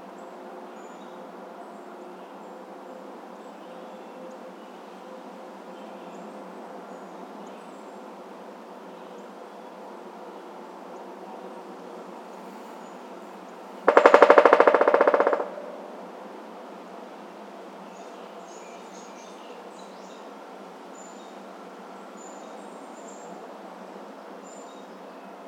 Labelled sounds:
Pileated Woodpecker (Dryocopus pileatus)
- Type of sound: drumming